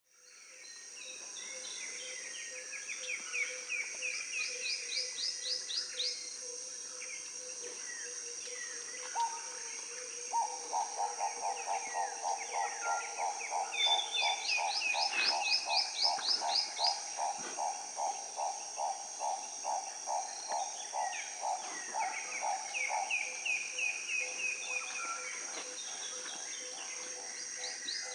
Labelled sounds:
Lemon-bellied Crombec (Sylvietta denti)
- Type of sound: song
- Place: Nsuta Forest, Ghana
- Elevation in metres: 60
- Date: 2017-11-07 07:24